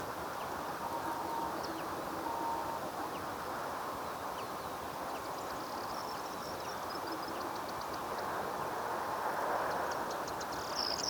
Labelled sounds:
Corn Bunting (Emberiza calandra)
- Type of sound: song
- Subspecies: calandra
- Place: Kayapa Çamlık Mahallesi, Nilüfer, Bursa, Turkey
- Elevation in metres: 90
- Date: 2015-10-20 08:30
- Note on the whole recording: High pass filter and amplification using Audacity. Some background traffic/construction work still remains